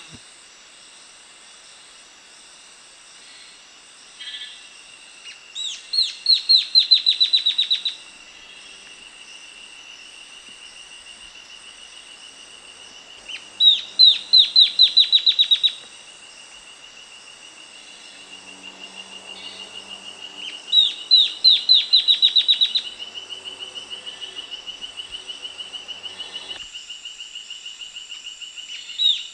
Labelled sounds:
Dot-winged Antwren (Microrhopias quixensis)